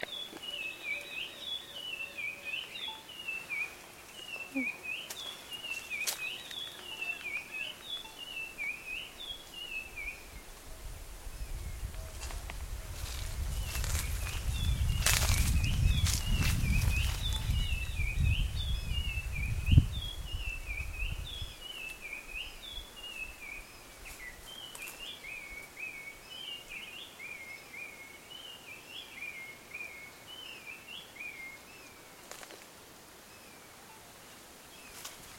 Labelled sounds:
Oriole Warbler (Hypergerus atriceps)
- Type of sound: song
- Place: Shai Hills Reserve, Ghana
- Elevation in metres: 80
- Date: 2017-11-23 09:46
- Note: Duetting. A bit of playback used. Woodland along path towards cave. Adult seen